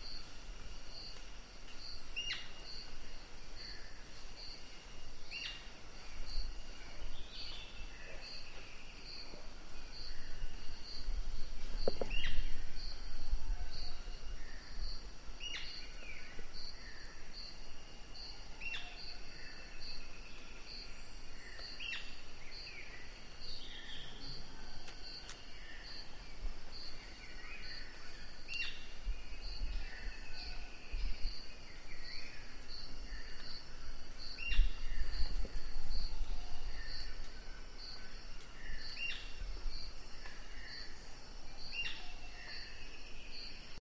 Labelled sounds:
Amazonian Royal Flycatcher (Onychorhynchus coronatus)
- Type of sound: song